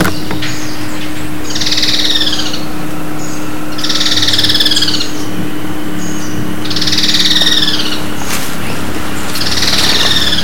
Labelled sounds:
Flammulated Treehunter (Thripadectes flammulatus)
- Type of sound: song
- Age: adult
- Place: Belmira, Antioquia, Colombia
- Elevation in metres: 2600
- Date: 2021-08-07 08:00